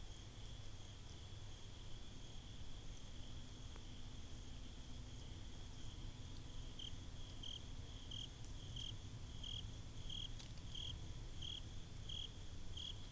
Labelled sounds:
Australian Masked Owl (Tyto novaehollandiae)